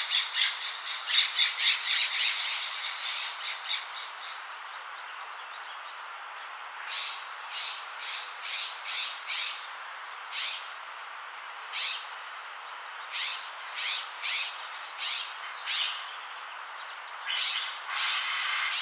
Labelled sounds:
California Scrub Jay (Aphelocoma californica)
- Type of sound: call